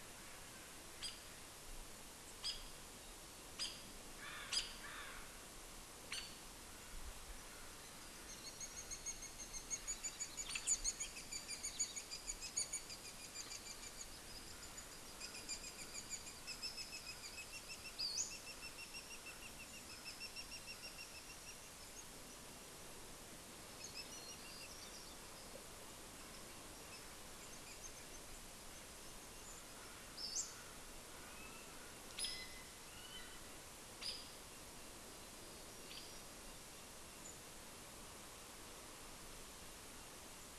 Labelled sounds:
Hairy Woodpecker (Leuconotopicus villosus)
- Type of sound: call
- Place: Alder Island, Haida Gwaii, British Columbia, Canada
- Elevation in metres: 30
- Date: 2013-05-31 06:30